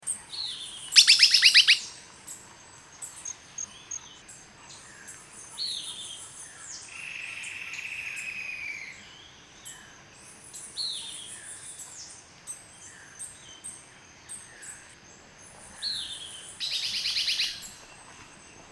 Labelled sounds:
Tschudi's Woodcreeper (Xiphorhynchus chunchotambo)
- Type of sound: call
- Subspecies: chunchotambo
- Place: Quebrada Mishquiyacu, Moyobamba, San Martin, Peru
- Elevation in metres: 1100
- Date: 2012-10-24 07:10
- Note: natural vocalization; calls from one of three birds moving at low to mid-level through dense foothill forest